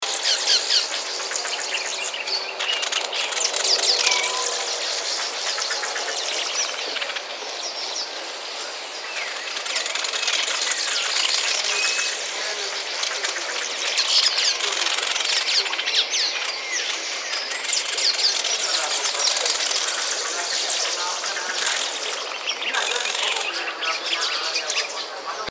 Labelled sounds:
Golden-backed Weaver (Ploceus jacksoni)
- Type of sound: song
- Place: PDs Patch, W of Arusha, Arusha Region, Tanzania
- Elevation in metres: 1400
- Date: 2017-11-14 09:06